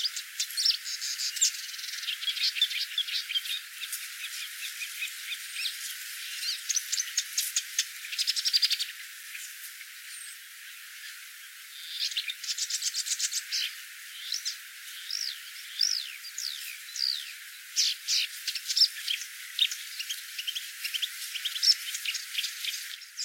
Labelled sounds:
Marsh Warbler (Acrocephalus palustris)
- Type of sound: song